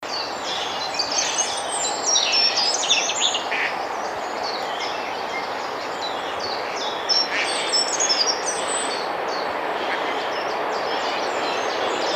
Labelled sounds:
Short-toed Treecreeper (Certhia brachydactyla)
- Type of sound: song
- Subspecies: megarhynchos
- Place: Amstelpark, Buitenveldert, Amsterdam, Netherlands
- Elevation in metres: 0
- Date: 2010-04-17 9:27